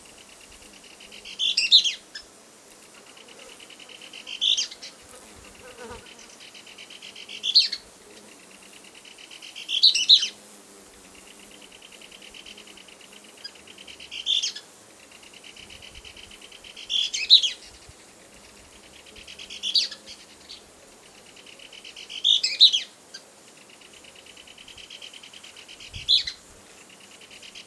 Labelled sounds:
Mouse-colored Tyrannulet (Phaeomyias murina)
- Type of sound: song